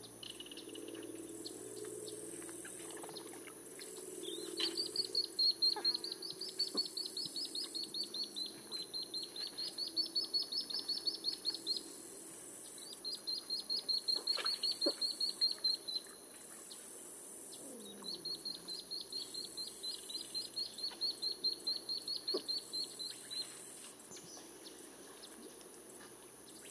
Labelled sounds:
Pied-billed Grebe (Podilymbus podiceps)